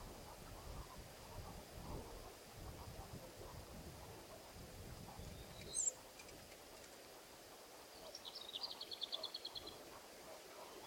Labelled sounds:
Semicollared Flycatcher (Ficedula semitorquata)
- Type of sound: song